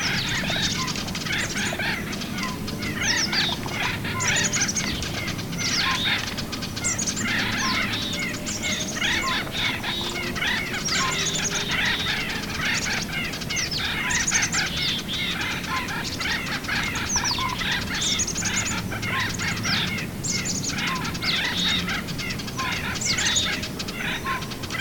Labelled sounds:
Northern Pygmy Owl (Glaucidium californicum)
- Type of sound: call